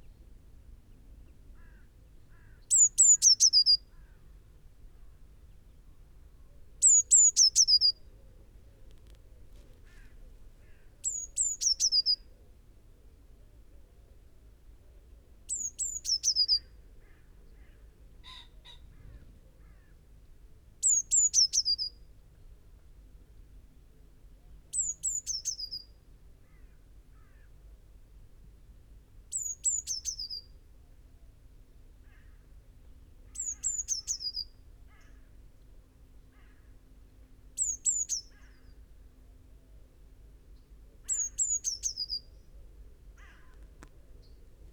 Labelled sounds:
Eurasian Blue Tit (Cyanistes caeruleus)
- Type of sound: call